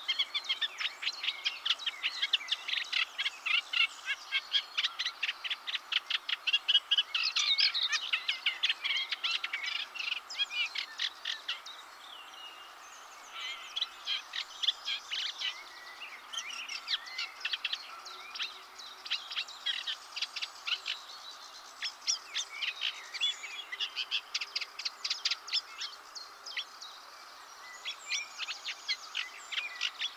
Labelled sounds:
Sedge Warbler (Acrocephalus schoenobaenus)
- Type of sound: song